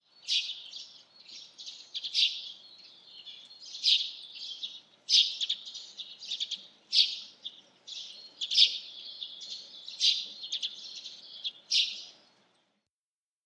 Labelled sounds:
Eurasian Tree Sparrow (Passer montanus)
- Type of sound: call
- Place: Umeå stad, Västerbottens län, Sweden
- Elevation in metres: 10
- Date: 2022-04-17 08:00